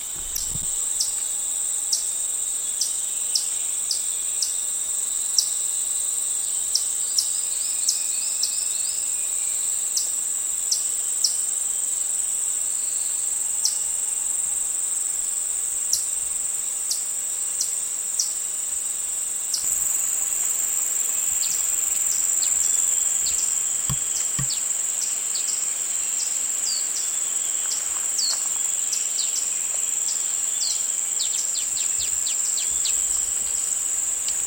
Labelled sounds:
Dusky Munia (Lonchura fuscans)
- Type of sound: call
- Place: Tabin Wildlife Preserve, Lahad Datu, Sabah, Malaysia
- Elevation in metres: 280
- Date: 2013-08-24 10:00